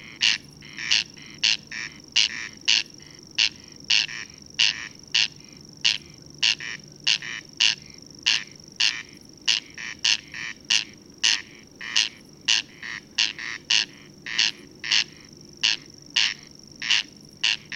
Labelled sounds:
Corn Crake (Crex crex)
- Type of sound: song